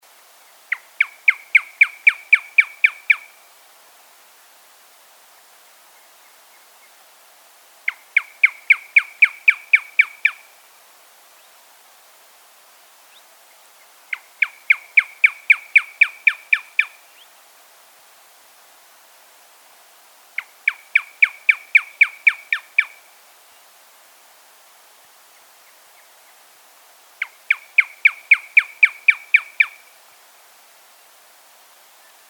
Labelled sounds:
Sandy Gallito (Teledromas fuscus)
- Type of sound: song
- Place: Parque Nacional Los Cardones, Salta, Argentina
- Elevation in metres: 2870
- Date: 2006-12-13 06:52
- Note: Another one is singing in the background